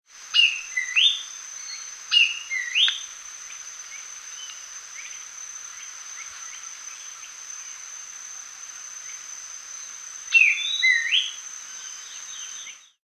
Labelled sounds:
Varzea Schiffornis (Schiffornis major)
- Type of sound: song
- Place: Reserva Natural Palmarí, Río Javarí, Amazonas, Brazil
- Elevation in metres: 50
- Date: 2010-08-06 9:00